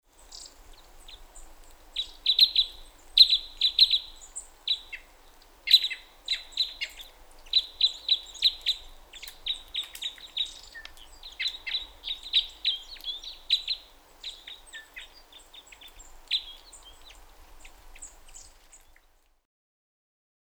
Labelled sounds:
Red Crossbill (Loxia curvirostra)
- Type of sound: call, flight call
- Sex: male
- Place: Gmina Lipowiec Kościelny, mławski, mazowieckie, Poland
- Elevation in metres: 170
- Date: 2017-01-23 10:30
- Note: Feeding birds in the larch woods